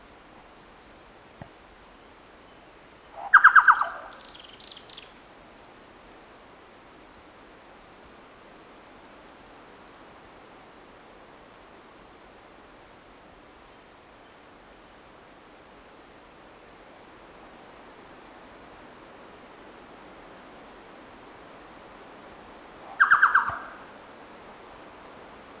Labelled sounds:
Chucao Tapaculo (Scelorchilus rubecula)
- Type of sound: song
- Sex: male
- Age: adult
- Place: Contulmo, Arauco, Bío Bío, Chile
- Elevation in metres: 120
- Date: 2013-11-10 12:30